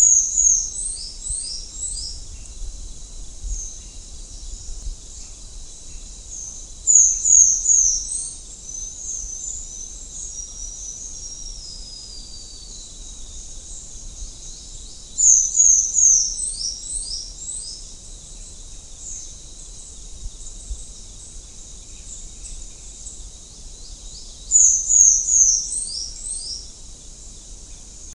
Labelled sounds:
Chestnut-headed Tanager (Thlypopsis pyrrhocoma)
- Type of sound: song